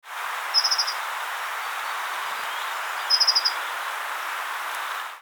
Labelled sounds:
Dunnock (Prunella modularis)
- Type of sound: call
- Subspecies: occidentalis
- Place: Wanstead - Ilford, Greater London, United Kingdom
- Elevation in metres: 5
- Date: 2009-12-12 09:00